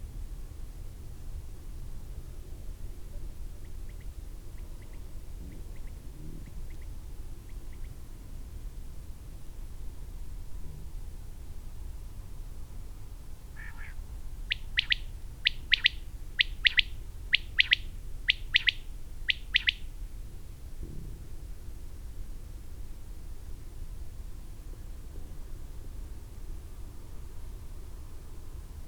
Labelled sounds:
Common Quail (Coturnix coturnix)
- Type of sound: song